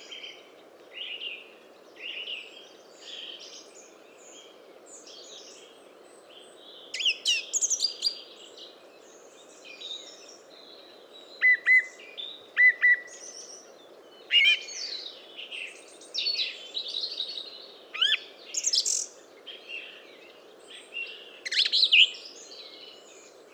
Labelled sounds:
Song Thrush (Turdus philomelos)
- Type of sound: song